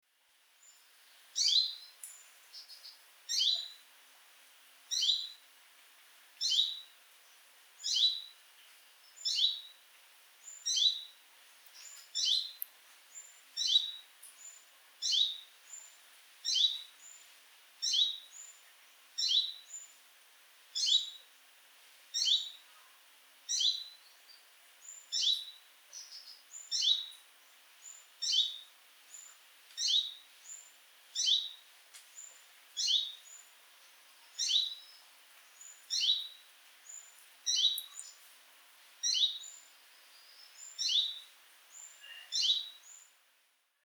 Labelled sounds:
Brown-throated Sunbird (Anthreptes malacensis)
- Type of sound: call
- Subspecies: malacensis
- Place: Ban Vatnak, Vientiane Prefecture, Laos
- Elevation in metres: 180
- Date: 2023-09-24 11:00
- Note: In suburban garden. ID not certain, called immediately after Olive-backed Sunbird (XC832726), not seen